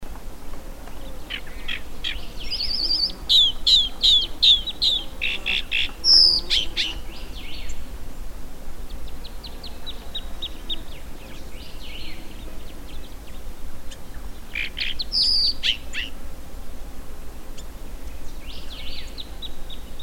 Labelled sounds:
Chalk-browed Mockingbird (Mimus saturninus)
- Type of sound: song
- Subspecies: modulator
- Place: La Rioja: RP 29 (1), Argentina
- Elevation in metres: 340
- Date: 2019-11-01 10:51